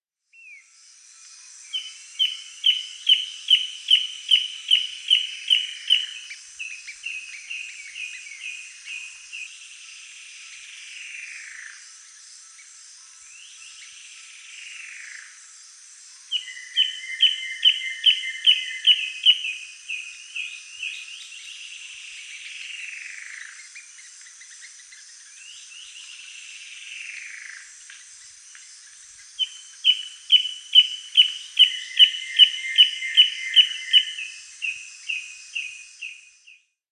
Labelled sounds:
Bamboo Antshrike (Cymbilaimus sanctaemariae)
- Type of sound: song
- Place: Amazon Manu Lodge, Madre de Dios, Peru
- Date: 2009-07-22 17:00
- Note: ID certainty 100%. (Archiv. tape 543 side A track 66 seq. B)